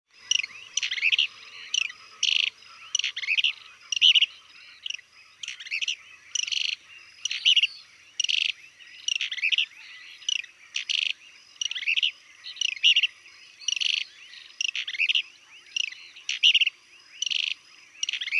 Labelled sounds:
Plain-crested Elaenia (Elaenia cristata)
- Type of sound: dawn song
- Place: Zanderij, Airport area, Suriname
- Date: 2014-03-14